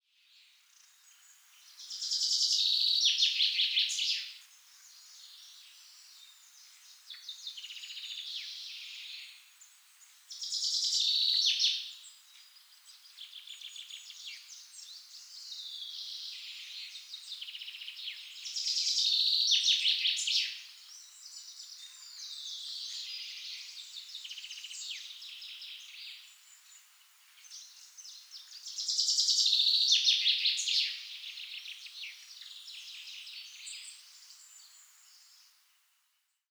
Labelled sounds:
Common Chaffinch (Fringilla coelebs)
- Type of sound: song
- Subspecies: transcaspia
- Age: adult
- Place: Abbasabad, Behshahr, Mazandaran Province, Iran
- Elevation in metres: 340
- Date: 2019-04-25 07:30